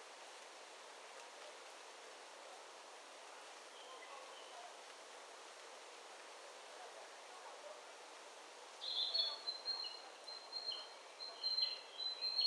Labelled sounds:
Narcissus Flycatcher (Ficedula narcissina)
- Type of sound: song